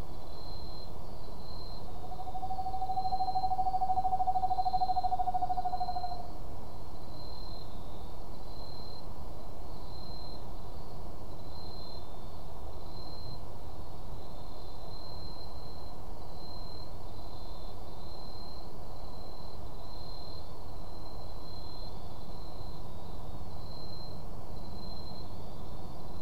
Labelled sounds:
Foothill Screech Owl (Megascops roraimae)